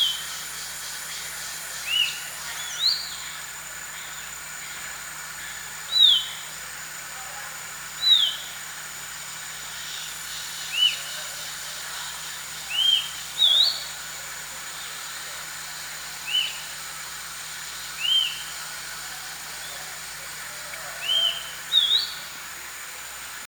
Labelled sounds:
Epaulet Oriole (Icterus cayanensis)
- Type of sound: call